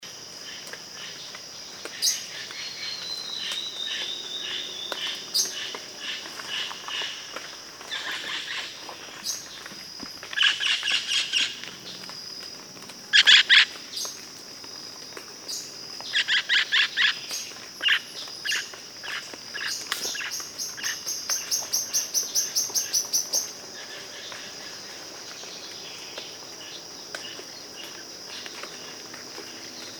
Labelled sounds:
Scaly-headed Parrot (Pionus maximiliani)
- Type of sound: flight call
- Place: Ubatuba, SP. Folha Seca, Brazil
- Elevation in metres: 10
- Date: 2006-03-11 07:15